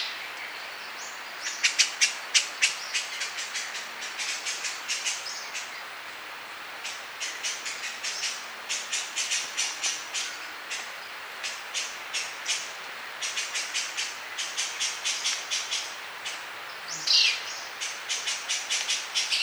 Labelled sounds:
Red-crowned Ant Tanager (Habia rubica)
- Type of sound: two different calls